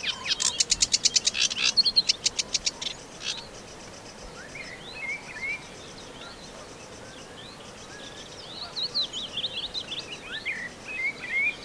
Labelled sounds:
Sedge Warbler (Acrocephalus schoenobaenus)
- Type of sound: song